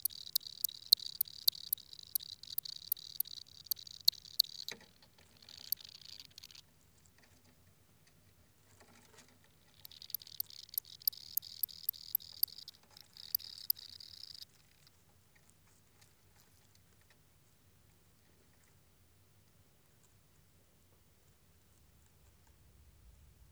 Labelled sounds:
Field Cricket (Gryllus campestris)
- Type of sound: courtship song